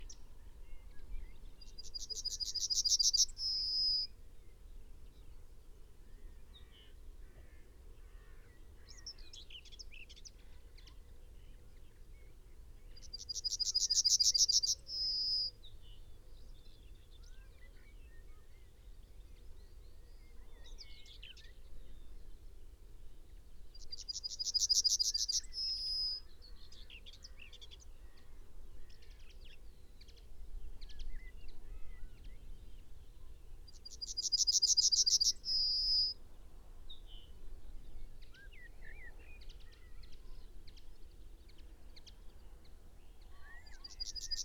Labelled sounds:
Yellowhammer (Emberiza citrinella)
- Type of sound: song
- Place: Ryedale District (near Helperthorpe), North Yorkshire, England, United Kingdom
- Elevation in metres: 90
- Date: 2015-05-12 06:22